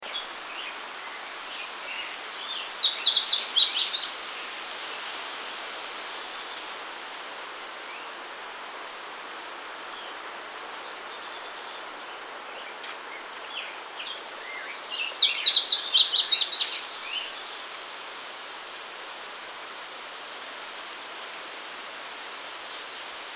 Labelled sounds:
Lazuli Bunting (Passerina amoena)
- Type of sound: song
- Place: Black Canyon, Yakima County, Washington, United States
- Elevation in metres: 700
- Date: 2015-06-19 08:37